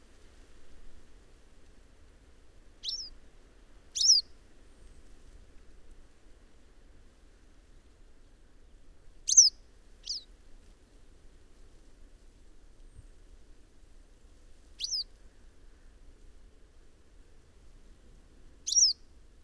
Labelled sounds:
Western Yellow Wagtail (Motacilla flava)